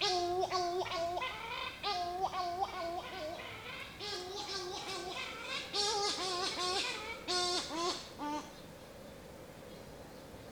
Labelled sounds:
Cory's Shearwater (Calonectris borealis)
- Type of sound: song